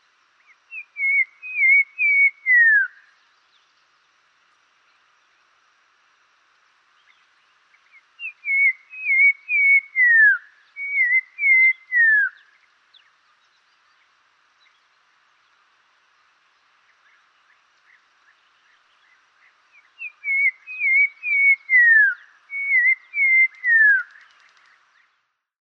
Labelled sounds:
Black-crowned Tchagra (Tchagra senegalus)
- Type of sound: song